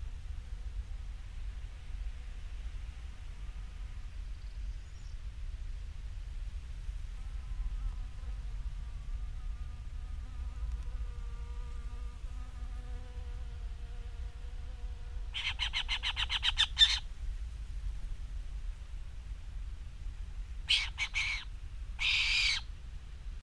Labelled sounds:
Montagu's Harrier (Circus pygargus)
- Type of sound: call